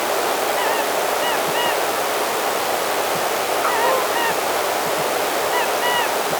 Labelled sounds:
Eurasian Coot (Fulica atra)
- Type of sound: nocturnal flight call
- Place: Bor, Borskiy Rayon, Nizhegorodskaya oblast', Russian Federation
- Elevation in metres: 70
- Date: 2020-05-04 22:34
- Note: the bird was far from me